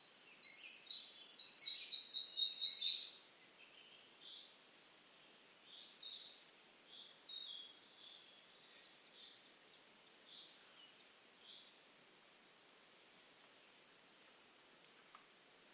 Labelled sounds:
Red-breasted Flycatcher (Ficedula parva)
- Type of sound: song